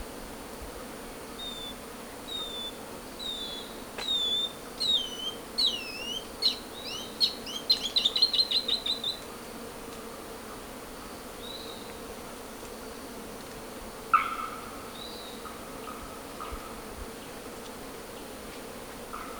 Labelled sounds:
Crescent-chested Puffbird (Malacoptila striata)
- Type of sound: song
- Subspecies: minor
- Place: Caxias, Maranhão, Brazil
- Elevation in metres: 120
- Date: 2017-11-26 08:00